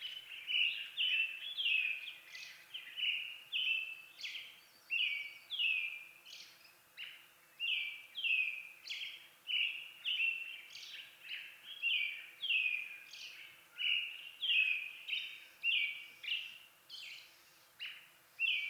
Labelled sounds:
American Robin (Turdus migratorius)